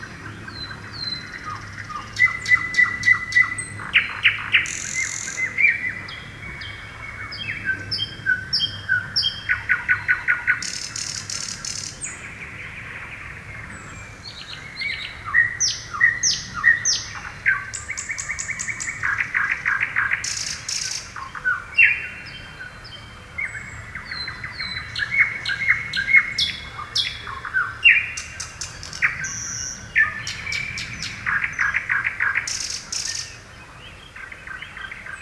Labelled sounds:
Thrush Nightingale (Luscinia luscinia)
- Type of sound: song